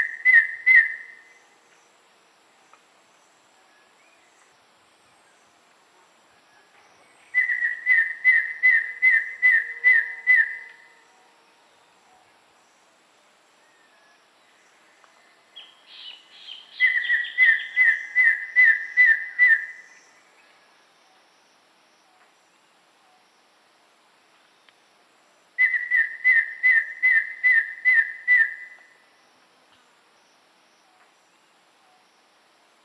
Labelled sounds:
Goeldi's Antbird (Percnostola goeldii)
- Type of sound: song